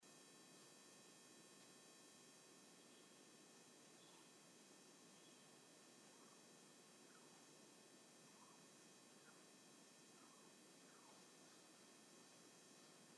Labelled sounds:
Dusky Friarbird (Philemon fuscicapillus)
- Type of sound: song
- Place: Morotai, c km3 north of Sidowa, North Maluku, Indonesia
- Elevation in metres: 170
- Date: 2014-09-07 06:39